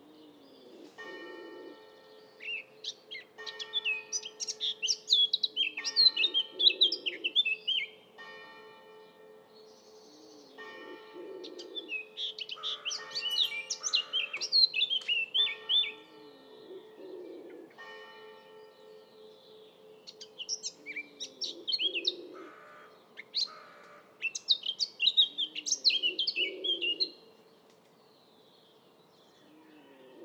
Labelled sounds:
Eurasian Blackcap (Sylvia atricapilla)
- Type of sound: song